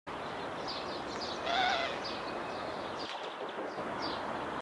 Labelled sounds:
Eurasian Collared Dove (Streptopelia decaocto)
- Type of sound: flight call
- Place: parque del alamillo, sevilla, andalucía, Spain
- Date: 2015-05-10
- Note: Un gran parque periurbano en el que la práctica totalidad de la vegetación es autóptona. También se aprovechó la corriente del río Guadalquivir para construir dos lagunas. Por su gran tamaño, diversidad vegetal y cercanía al cauce del río tiene una gran diversidad de especies